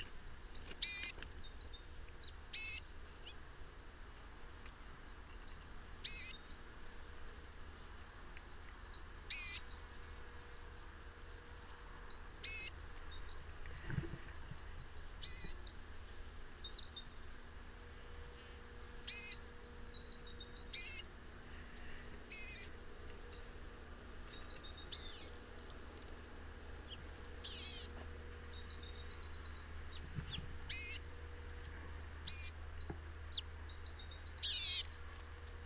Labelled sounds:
Black-capped Gnatcatcher (Polioptila nigriceps)
- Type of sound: call, flight call
- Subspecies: restricta
- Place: Topolobampo, Ahome, Sinaloa, Mexico
- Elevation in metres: 0
- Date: 2019-07-07 11:00